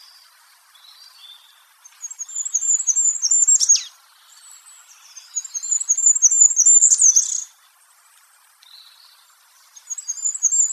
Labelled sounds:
Goldcrest (Regulus regulus)